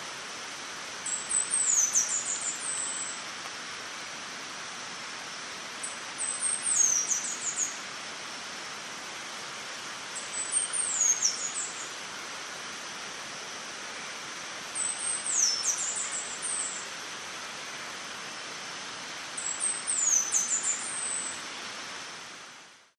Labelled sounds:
Orange-billed Sparrow (Arremon aurantiirostris)
- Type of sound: song